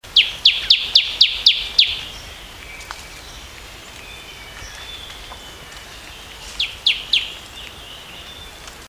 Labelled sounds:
Common Tailorbird (Orthotomus sutorius)
- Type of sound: song
- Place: Tmat Boey, Preah Vihear Province, Cambodia
- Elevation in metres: 85
- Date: 2009-01-28